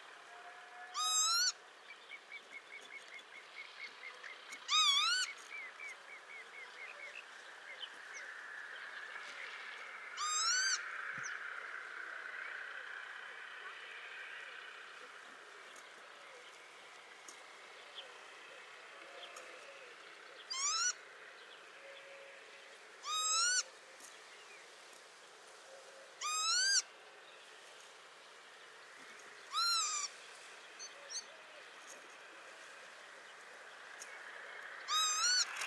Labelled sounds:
Northern Lapwing (Vanellus vanellus)
- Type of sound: call